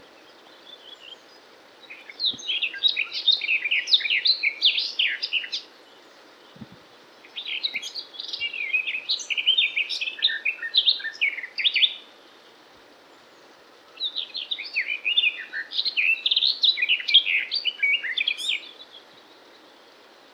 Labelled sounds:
Garden Warbler (Sylvia borin)
- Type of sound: song
- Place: Baggböle, Umeå, Västerbottens län, Sweden
- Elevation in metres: 10
- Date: 2016-06-20 07:00